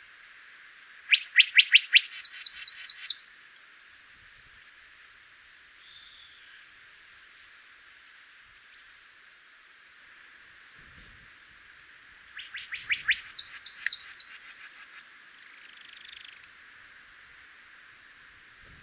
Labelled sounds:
Tit-like Dacnis (Xenodacnis parina)
- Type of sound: song